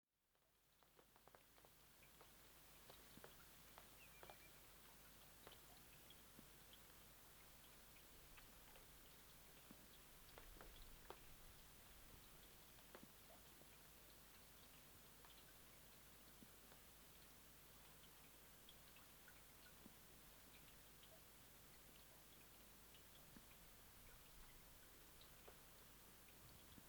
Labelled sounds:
Common Redshank (Tringa totanus)
- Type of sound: nocturnal flight call
- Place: Rùm, Highland Council, Scotland, United Kingdom
- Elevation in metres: 10
- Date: 2021-09-11 03:07